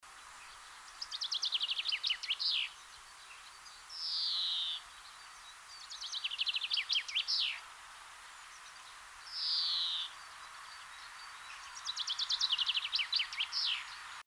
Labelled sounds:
Common Chaffinch (Fringilla coelebs)
- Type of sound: song
- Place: Mammendorf, Oberbayern, Bayern, Germany
- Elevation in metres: 550
- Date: 2017-03-08 08:00